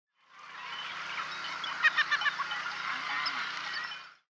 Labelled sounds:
Blue-billed Teal (Spatula hottentota)
- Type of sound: call
- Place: Eluanata dam, Monduli, Tanzania
- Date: 2019-11-09 09:00